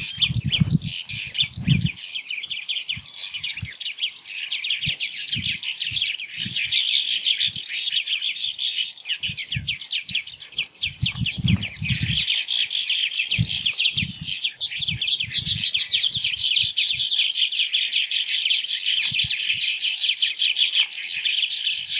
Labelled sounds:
Green-capped Eremomela (Eremomela scotops)
- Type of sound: call